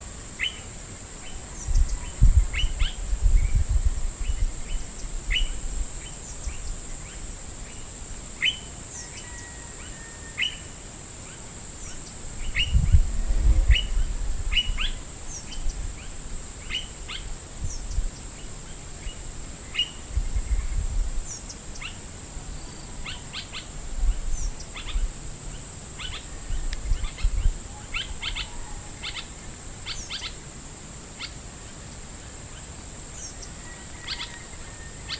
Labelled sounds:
Dark-capped Bulbul (Pycnonotus tricolor)
- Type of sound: call
- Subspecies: layardi
- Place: Masuku Lodge, Choma, Southern, Zambia
- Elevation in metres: 1200
- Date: 2013-03-05 05:45